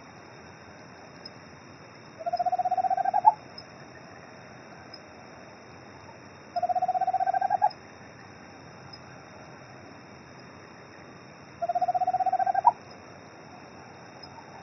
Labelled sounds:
Tropical Screech Owl (Megascops choliba)
- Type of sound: song